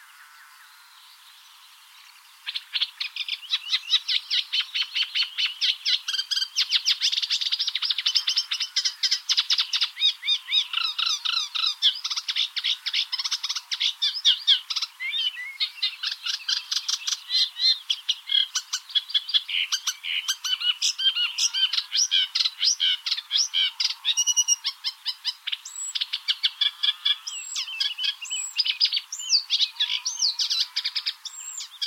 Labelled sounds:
Eurasian Reed Warbler (Acrocephalus scirpaceus)
- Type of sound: song